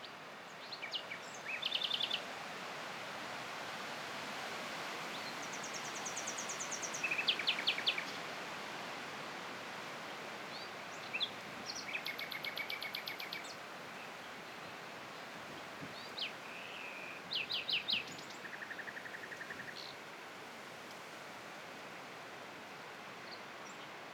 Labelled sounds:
Common Nightingale (Luscinia megarhynchos)
- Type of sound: song